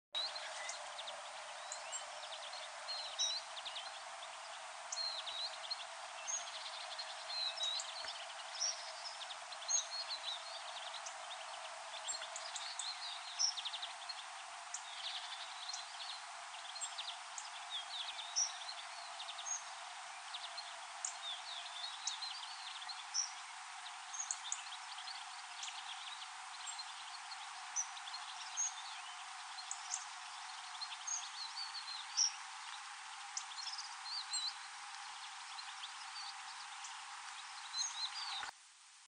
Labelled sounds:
Hawfinch (Coccothraustes coccothraustes)
- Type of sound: call
- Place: dehesa tornero, coria del río, sevilla, andalucía, Spain
- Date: 2015-04-03
- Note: In point of olive trees. Open forest with pine trees and another trees too, variated bushes and open areas. En zona de olivos. Bosque abierto de pino y algunas otras especies con matorral variado y también zonas abiertas y de pradera